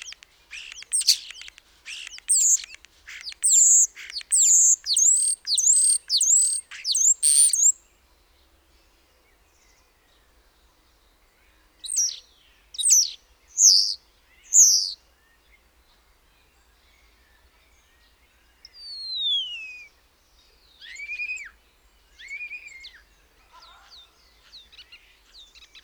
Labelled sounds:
Common Starling (Sturnus vulgaris)
- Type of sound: song